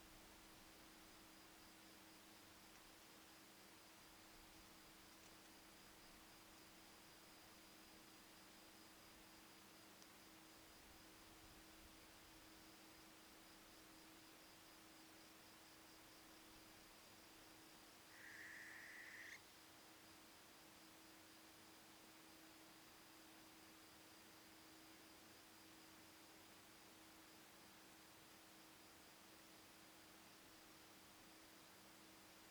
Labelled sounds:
Western Barn Owl (Tyto alba)
- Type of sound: call